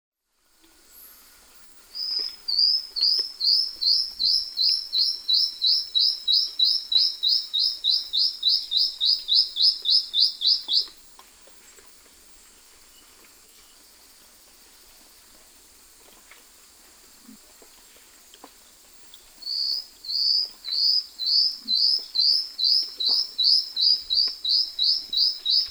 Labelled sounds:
Plain-throated Antwren (Isleria hauxwelli)
- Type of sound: song
- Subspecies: suffusa
- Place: Yasuní Research Station, Parque Nacional Yasuní, Orellana, Ecuador
- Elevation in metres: 280
- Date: 2011-01-11 15:30